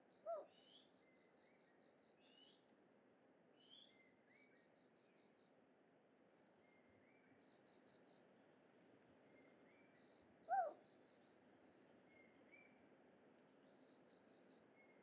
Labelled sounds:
Collared Scops Owl (Otus lettia)
- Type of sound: duet